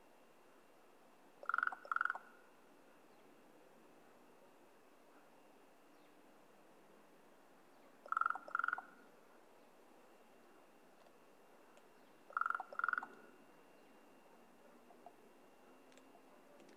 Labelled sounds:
Northern Raven (Corvus corax)
- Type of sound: call
- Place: Jackie Robinson Park, Los Angeles County, California, United States
- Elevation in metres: 800
- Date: 2016-01-16 10:11